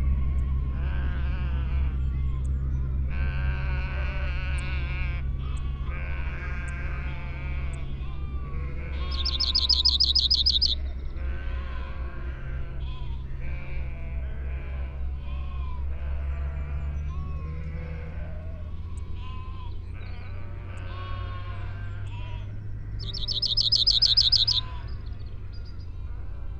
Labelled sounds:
Cirl Bunting (Emberiza cirlus)
- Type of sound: song